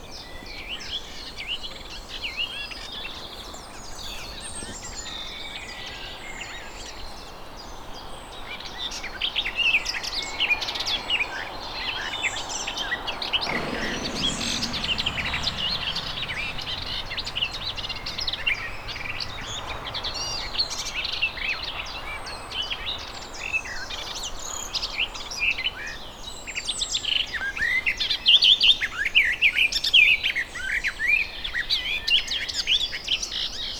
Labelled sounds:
Garden Warbler (Sylvia borin)
- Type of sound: song